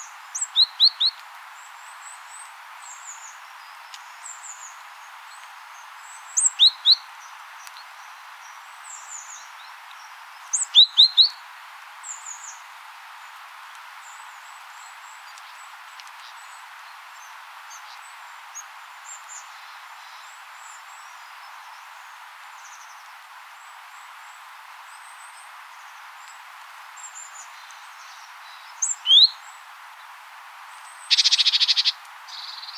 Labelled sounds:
Great Tit (Parus major)
- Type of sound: call